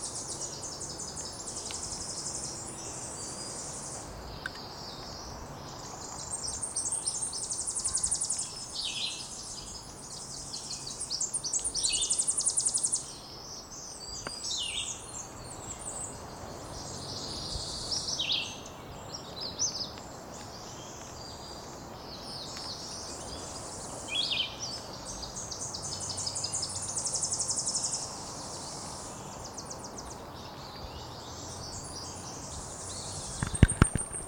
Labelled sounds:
Black-throated Green Warbler (Setophaga virens)
- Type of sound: song